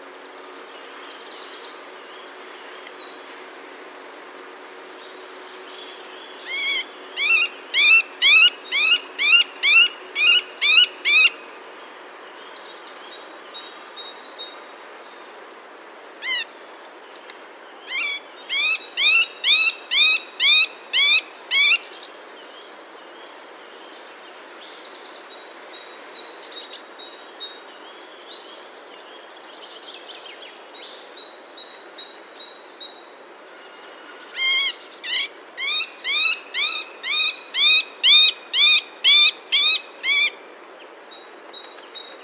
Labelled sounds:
Middle Spotted Woodpecker (Dendrocoptes medius)
- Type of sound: song